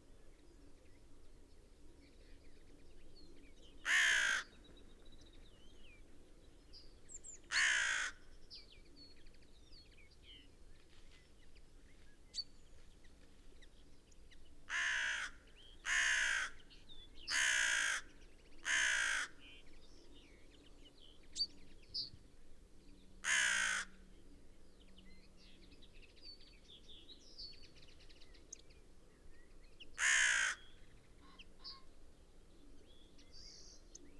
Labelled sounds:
Carrion Crow (Corvus corone)